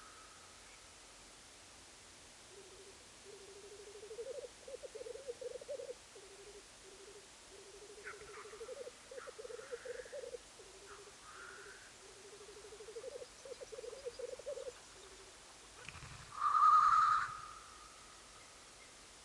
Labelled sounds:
Black Grouse (Lyrurus tetrix)
- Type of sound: song